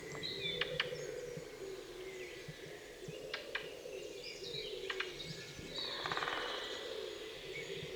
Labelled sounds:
Ring Ouzel (Turdus torquatus)
- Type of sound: alarm call
- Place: Bellefontaine, Jura, Bourgogne-Franche-Comté, France
- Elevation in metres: 1300
- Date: 2021-04-19 06:30